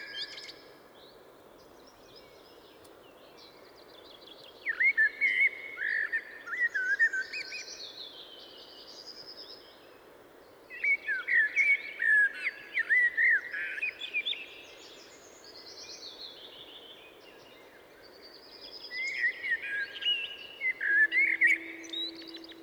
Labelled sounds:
Common Blackbird (Turdus merula)
- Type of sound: song